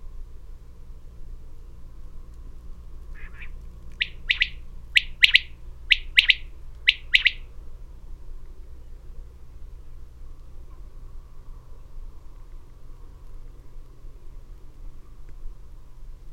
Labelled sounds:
Common Quail (Coturnix coturnix)
- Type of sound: call